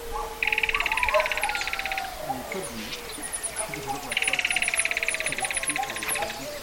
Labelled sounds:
Elegant Crescentchest (Melanopareia elegans)
- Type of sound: song
- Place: San Pablo Province, Cajamarca, Peru
- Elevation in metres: 2000
- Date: 2014-05-15 13:00